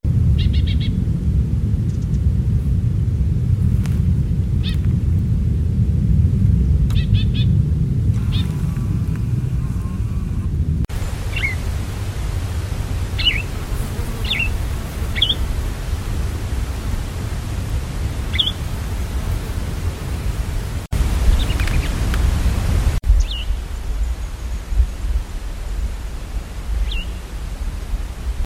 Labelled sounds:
Grey Vireo (Vireo vicinior)
- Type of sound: call, song
- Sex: male
- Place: Buckeye, Maricopa County, Arizona, United States
- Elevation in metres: 500
- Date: 2018-11-20 15:00
- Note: 4 recordings of same bird pieced together, splits at 0:11, 0:21, and 0:23. Normalization used in Audacity. Recorded with iPhone XR and Rode Rec app